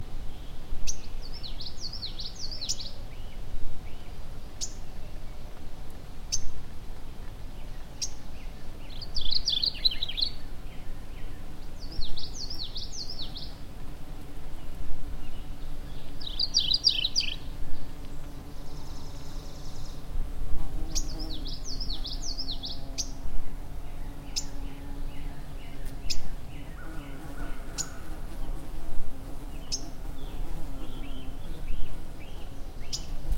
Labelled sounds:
Mourning Warbler (Geothlypis philadelphia)
- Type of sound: call, song
- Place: Kunkletown, Monroe, Pennsylvania, United States
- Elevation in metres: 280
- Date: 2014-05-24 11:45
- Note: The bird was recorded as it sang from a blackberry tangle